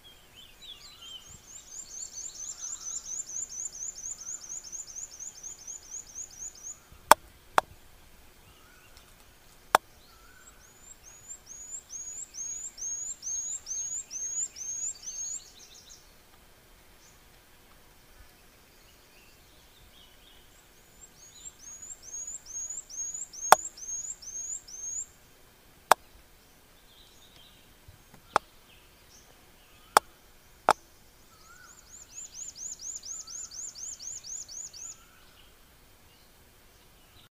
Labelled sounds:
Indochinese Bush Lark (Mirafra erythrocephala)
- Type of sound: song